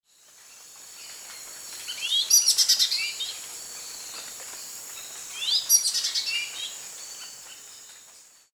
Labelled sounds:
Tawny-faced Gnatwren (Microbates cinereiventris)
- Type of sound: song
- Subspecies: cinereiventris
- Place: Esmeraldas: Playa de Oro, village and vicinity, Río Santiago, Ecuador
- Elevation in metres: 70
- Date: 1996-06-21